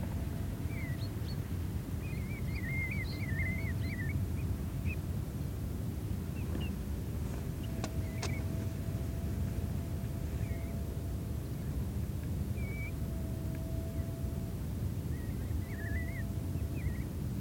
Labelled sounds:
European Golden Plover (Pluvialis apricaria)
- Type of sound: flight call
- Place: Arrondissement Antwerpen (near Kalmthout), Antwerp, Flanders, Belgium
- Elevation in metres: 20
- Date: 2022-10-07 10:00